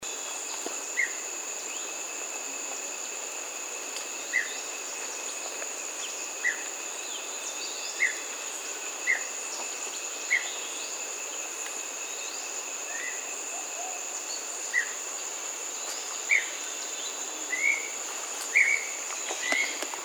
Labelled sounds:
White-fronted Manakin (Lepidothrix serena)
- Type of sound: call?
- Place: Brownsberg, Suriname
- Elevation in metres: 460
- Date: 2011-03-16 11:50
- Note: Response to playback from a young male sitting about 4m up in understory of tall humid terra firme forest